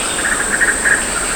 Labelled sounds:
Little Greenbul (Eurillas virens)
- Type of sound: song
- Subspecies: zanzibarica
- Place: Jozani Forest NP, Kusini, Unguja South Region, Tanzania
- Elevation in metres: 20
- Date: 2021-01-07 08:29